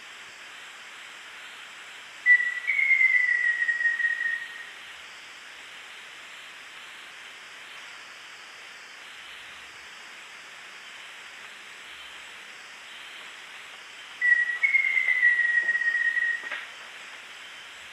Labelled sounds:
Black-faced Antthrush (Formicarius analis)
- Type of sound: song